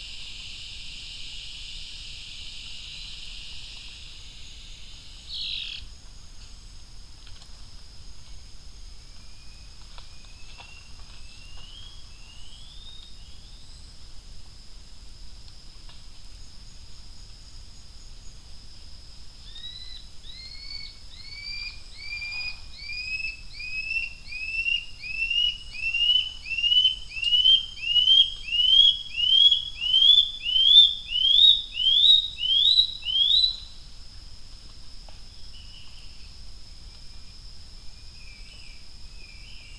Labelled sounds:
Common Scale-backed Antbird (Willisornis poecilinotus)
- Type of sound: song